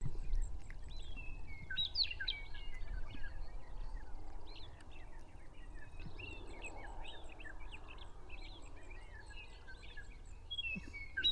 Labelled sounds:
Sage Thrasher (Oreoscoptes montanus)
- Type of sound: song
- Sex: male
- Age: adult
- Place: Susie Creek, Adobe Hills, Elko County, Nevada, United States
- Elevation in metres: 1915
- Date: 2022-06-01 06:00
- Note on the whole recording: The thrasher was singing from the top of a Big Sagebrush approximately 25 meters from me and 1 meter above the ground. The habitat here is a dry drainage with Big Sagebrush and Bitterbrush on a ridge with short sagebrush on the opposite side of the drainage along with forbs and grasses